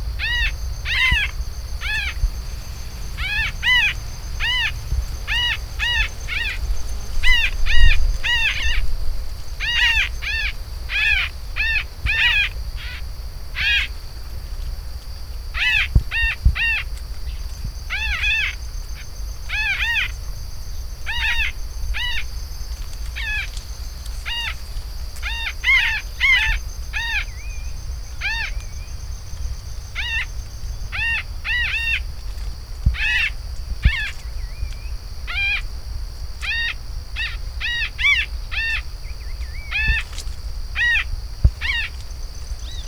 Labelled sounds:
Marsh Antwren (Formicivora acutirostris)